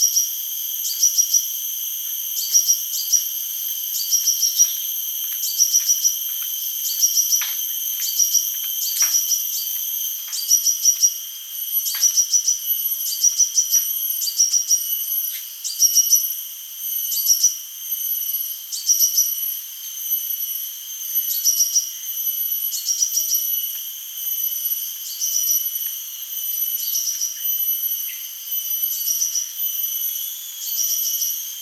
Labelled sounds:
Crimson Sunbird (Aethopyga siparaja)
- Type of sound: call